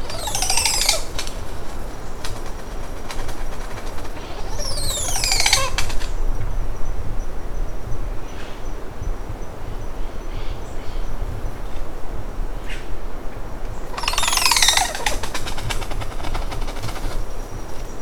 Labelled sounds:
Crested Oropendola (Psarocolius decumanus)